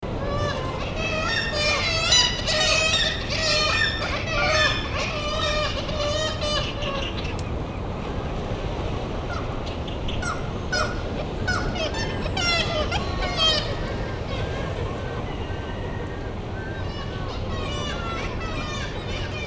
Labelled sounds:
Black-legged Kittiwake (Rissa tridactyla)
- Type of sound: begging call, call, flight call
- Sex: female, male
- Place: Scarborough District (near Scarborough), North Yorkshire, England, United Kingdom
- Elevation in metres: 30
- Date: 2012-07-05 06:22